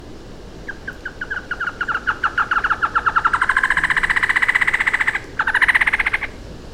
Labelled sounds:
Black-headed Trogon (Trogon melanocephalus)
- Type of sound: song
- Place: Chemuyil predio el venado Tulum, Quintana Roo, Mexico
- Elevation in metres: 10
- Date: 2019-05-03 10:00